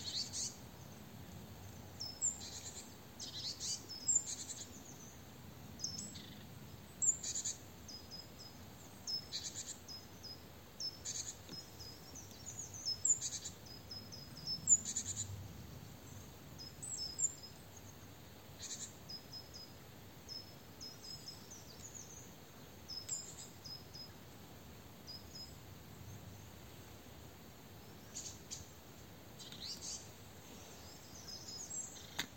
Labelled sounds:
Great Tit (Parus major)